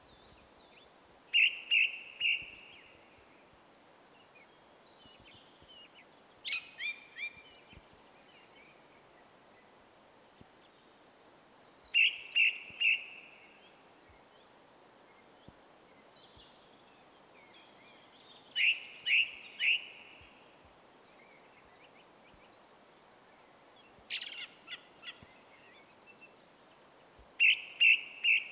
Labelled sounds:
Ring Ouzel (Turdus torquatus)
- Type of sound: song
- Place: Arrondissement de Saint-Claude (near Bellefontaine), Jura, Bourgogne-Franche-Comté, France
- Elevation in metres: 1200
- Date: 2022-04-27 07:30